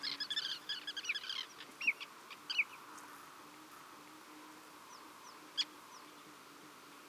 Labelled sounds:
Common Tern (Sterna hirundo)
- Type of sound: call
- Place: Yakutsk, Gorod Yakutsk, Sakha (Yakutiya) Republits, Russian Federation
- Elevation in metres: 120
- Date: 2017-07-02 13:30